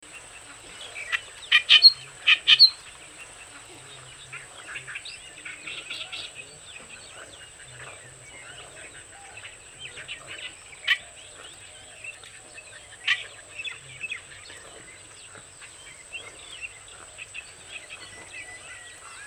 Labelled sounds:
Clamorous Reed Warbler (Acrocephalus stentoreus)
- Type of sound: song
- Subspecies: meridionalis
- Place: Bundala National Park, Sri Lanka
- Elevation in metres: 10
- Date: 2014-04-03 16:00
- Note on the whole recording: natural vocalization; song from a bird perched on top of tall reeds in a narrow marshy area at the edge of a large lake